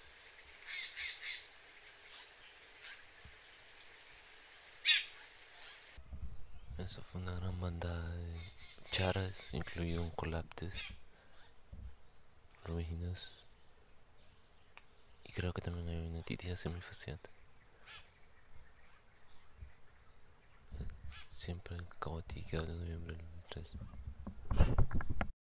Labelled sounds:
Bushy-crested Jay (Cyanocorax melanocyaneus)